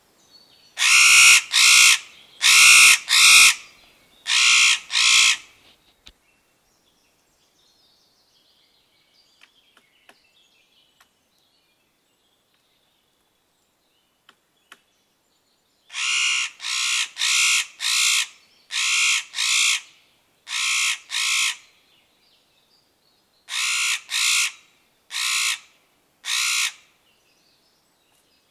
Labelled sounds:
Spotted Nutcracker (Nucifraga caryocatactes)
- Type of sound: call